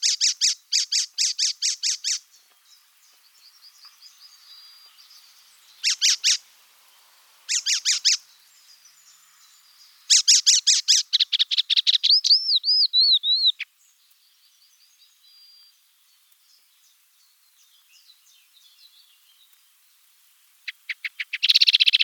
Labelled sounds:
Icterine Warbler (Hippolais icterina)
- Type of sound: song